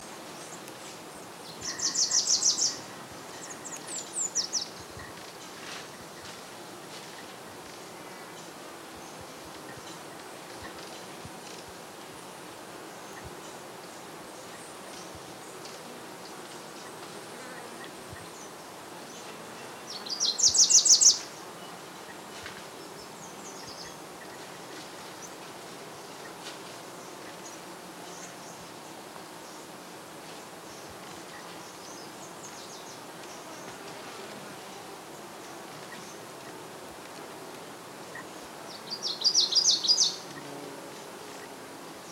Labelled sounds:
Slate-throated Whitestart (Myioborus miniatus)
- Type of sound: song
- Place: Floripondio road, Volcan de Nieve, Jalisco 2400 -, Mexico
- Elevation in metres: 2600
- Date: 2002-03-25 11:00